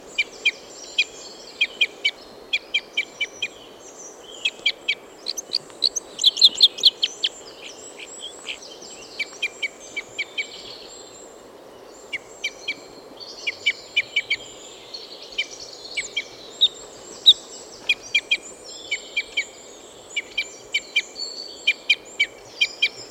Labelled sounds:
Scottish Crossbill (Loxia scotica)
- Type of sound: call, flight call, song, excitement calls
- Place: Great Britain (near Crathes), Aberdeenshire, Scotland, United Kingdom
- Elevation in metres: 280
- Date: 2011-09-16 07:30